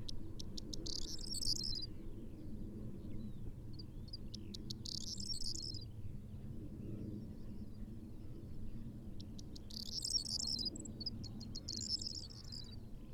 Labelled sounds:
Corn Bunting (Emberiza calandra)
- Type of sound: song